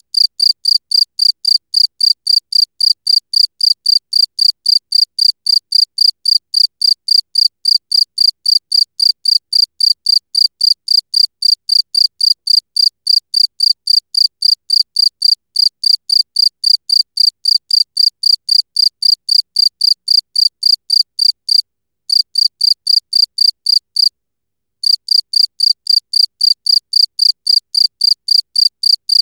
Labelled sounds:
Field Cricket (Gryllus campestris)
- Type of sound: calling song